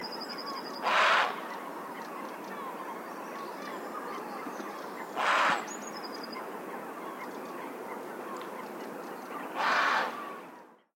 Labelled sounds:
Grey Heron (Ardea cinerea)
- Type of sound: call
- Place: Gampelen, Erlach, Bern, Switzerland
- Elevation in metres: 420
- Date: 2016-02-02 08:00